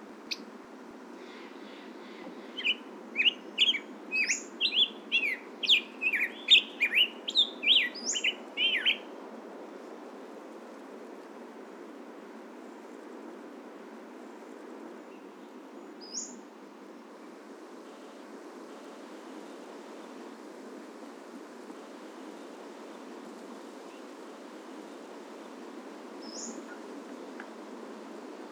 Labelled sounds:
Black-headed Grosbeak (Pheucticus melanocephalus)
- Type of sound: song